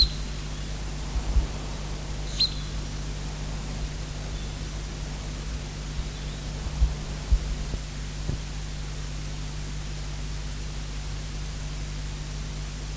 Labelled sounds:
Pere David's Tit (Poecile davidi)
- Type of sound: call
- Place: Jiuzhaigou, China
- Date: 1999-05-25
- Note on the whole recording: Previously published on AVoCet as AV5391. Certainty: 100%. ID determined by: not specifically indicated; recordist normally sees birds recorded and indicates if any question; matches XC 20104. GPS: xeno-canto. the 4-note or so call